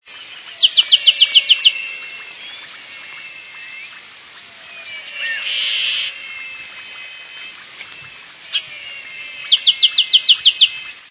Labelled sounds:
Unicolored Blackbird (Agelasticus cyanopus)
- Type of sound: call, song
- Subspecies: cyanopus
- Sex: female, male
- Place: Reserva El Cachapé, Chaco -26.54, -59.00, Argentina
- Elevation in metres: 50
- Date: 2000-10-17 07:00
- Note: Two female calls and a male buzzy call, both birds perched in marsh vegetation. In background calls of Physalaemus frogs